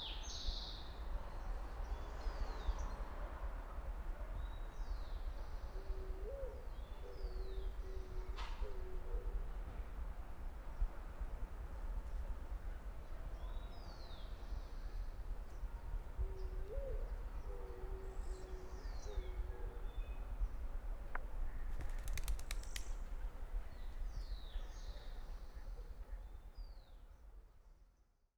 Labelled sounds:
Eared Dove (Zenaida auriculata)
- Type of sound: song